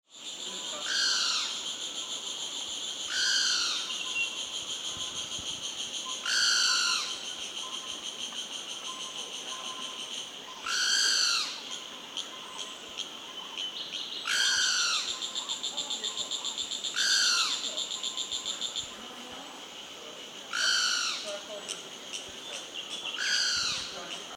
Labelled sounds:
Great Barbet (Psilopogon virens)
- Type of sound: alarm call
- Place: Baihualing, Gaoligong Shan, Yunnan, China
- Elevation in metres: 1700
- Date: 2008-05-23 13:25